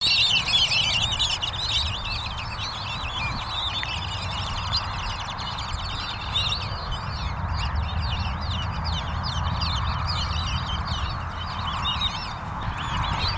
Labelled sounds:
White-faced Whistling Duck (Dendrocygna viduata)
- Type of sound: call
- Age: adult
- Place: Dam on Church str intersection, Kringpad rd, Bloemfontein, Free State, South Africa
- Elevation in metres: 1400
- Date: 2022-05-28 08:00